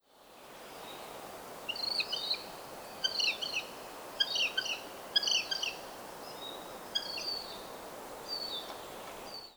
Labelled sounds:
Eurasian Hobby (Falco subbuteo)
- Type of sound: alarm call
- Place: Kalana, Hiiumaa vald, Hiiu maakond, Estonia
- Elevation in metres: 30
- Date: 2020-05-04 16:00